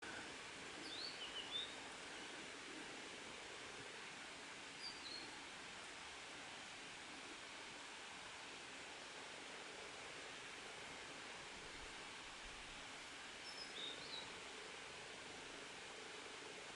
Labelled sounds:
Blue-and-white Flycatcher (Cyanoptila cyanomelana)
- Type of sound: song
- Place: Hatsukaichi-shi, Hiroshima-ken, Japan
- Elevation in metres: 500
- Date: 2018-05-11 13:54
- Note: I reduced the size of the actual clip too much... a short piece is missing there...included here.... Not sure if it really helps but who knows... cheers, Gerben